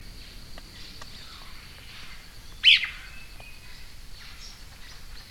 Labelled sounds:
Belted Flycatcher (Xenotriccus callizonus)
- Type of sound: song
- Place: Canyon del Sumidero, Chiapas, Mexico
- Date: 2003-04-15 08:15
- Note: ID certainty 100%. (Archiv. tape 167 side A track 36 seq. A)